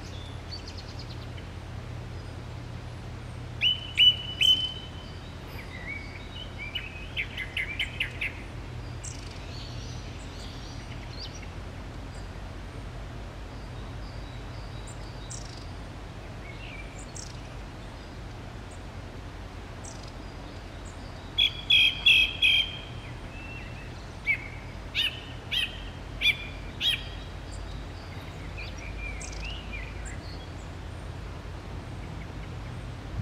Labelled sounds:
Song Thrush (Turdus philomelos)
- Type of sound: song